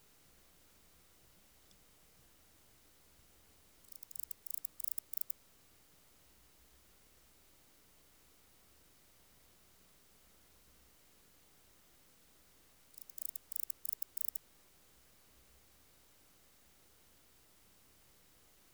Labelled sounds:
Balkan Saw Bush-cricket (Barbitistes yersini)
- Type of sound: calling song